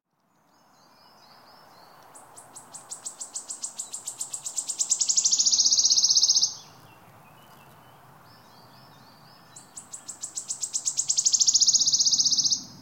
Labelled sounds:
Wood Warbler (Phylloscopus sibilatrix)
- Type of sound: song
- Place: Forest Heath District (near Brandon), Suffolk, England, United Kingdom
- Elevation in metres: 10
- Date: 2017-06-02 08:00